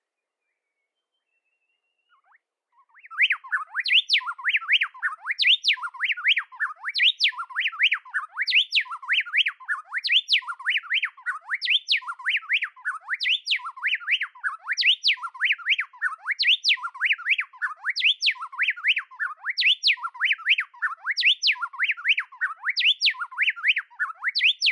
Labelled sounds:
Plain-tailed Wren (Pheugopedius euophrys)
- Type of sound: duet, song
- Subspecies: euophrys
- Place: Calacali (near Quito), Distrito Metropolitano de Quito, Pichincha, Ecuador
- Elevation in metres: 3000
- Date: 2016-01-26 08:00